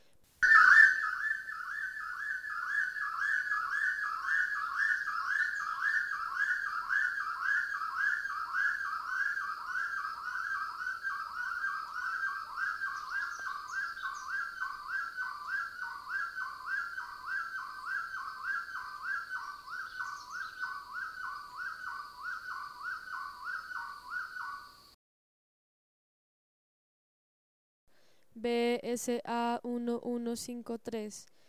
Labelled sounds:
Gorgeted Wood Quail (Odontophorus strophium)
- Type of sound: song
- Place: Inspección de Policía Virolín Cuchilla de la Vieja (Costilla del Fara), Virolín, Charalá, Santander, Colombia
- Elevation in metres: 1750